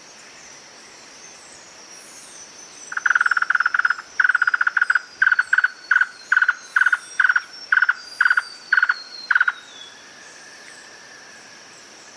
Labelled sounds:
Surucua Trogon (Trogon surrucura)
- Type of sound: call
- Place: Cotiporã, Rio Grande do Sul, Brazil
- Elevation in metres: 600
- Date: 2013-02-24 09:00